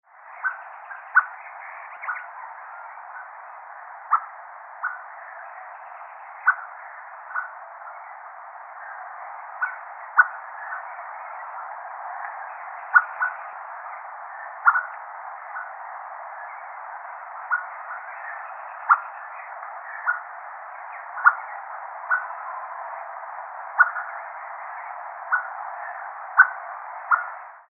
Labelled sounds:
Creamy-bellied Thrush (Turdus amaurochalinus)
- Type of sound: song
- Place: Otamendi, Campana, Buenos Aires, Argentina
- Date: 2001-11-20